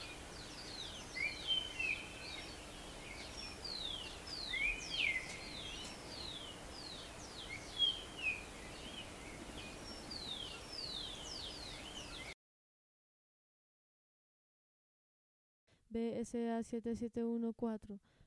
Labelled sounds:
Great Thrush (Turdus fuscater)